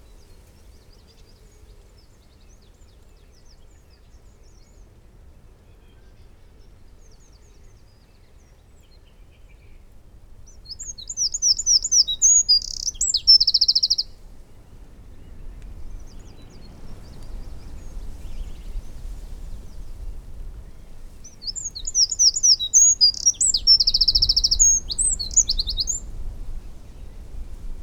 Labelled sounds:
Eurasian Wren (Troglodytes troglodytes)